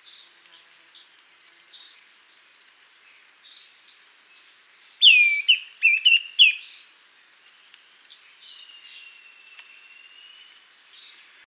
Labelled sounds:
Greenish Schiffornis (Schiffornis virescens)
- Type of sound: song